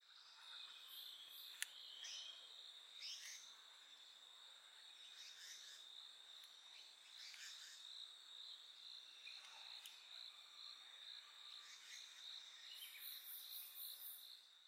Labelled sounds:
Bates's Paradise Flycatcher (Terpsiphone batesi)
- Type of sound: call, song
- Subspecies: batesi
- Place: Forêt d'Ebogo, Nyong-et-So, Cameroon
- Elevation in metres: 650
- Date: 2015-10-18 12:30
- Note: Probably two birds, one singing at start of recording, one calling. Not seen while calling, but species seen shortly before in the vicinity